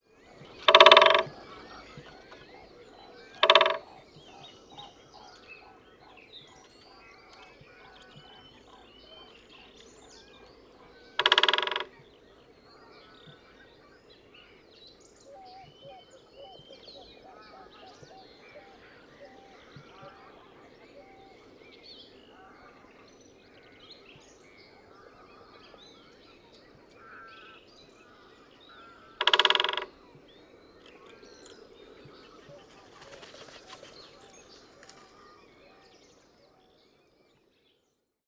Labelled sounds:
Great Spotted Woodpecker (Dendrocopos major)
- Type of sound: drumming, song
- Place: Angarnsjöängen, Angarn, Uppland, Sweden
- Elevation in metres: 40
- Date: 2020-04-10 05:50
- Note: Recorded: General observations: A hill with sparsely growing pine and leaf trees next to a flatland lake. Male Great Spotted Woodpecker drumming on a dead pine tree then flies away in the end of the recording. Recording remarks: Drumming rounds between 0.3–0.7 seconds with 22 strikes per second each round. Other distinguishable species: Recording equipment: Dodotronic Hi-sound Stereo AOL Parabolic Microphone, Zoom H5 Recorder